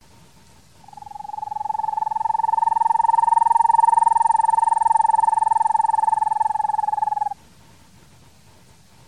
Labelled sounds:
Bearded Screech Owl (Megascops barbarus)
- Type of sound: song
- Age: adult
- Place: Asunlaq - Barillas, Huehuetenango, Guatemala
- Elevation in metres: 2100
- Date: 2020-02-23 19:00
- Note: Well seen and heard